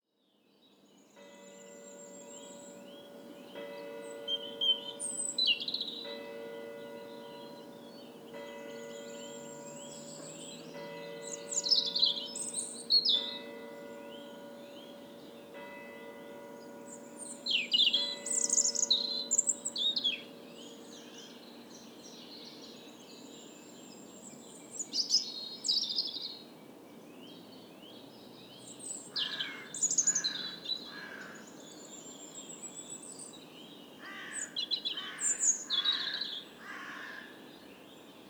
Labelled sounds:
European Robin (Erithacus rubecula)
- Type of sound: song
- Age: adult
- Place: Arrondissement d'Argelès-Gazost (near Lourdes), Hautes-Pyrénées, Occitanie, France
- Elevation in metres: 480
- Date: 2024-03-13 08:00